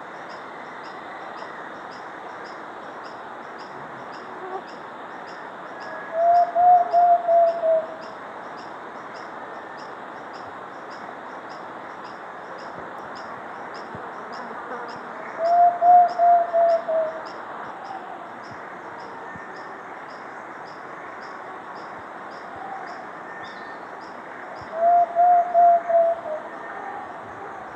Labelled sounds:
Thrush-like Antpitta (Myrmothera campanisona)